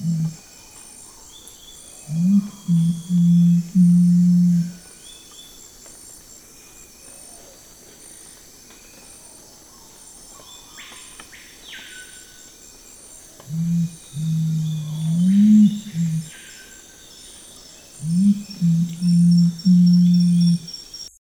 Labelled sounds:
Salvin's Curassow (Mitu salvini)
- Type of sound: song